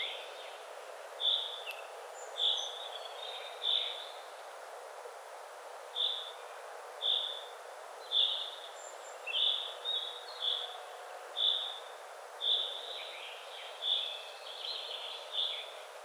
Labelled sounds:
Common Chaffinch (Fringilla coelebs)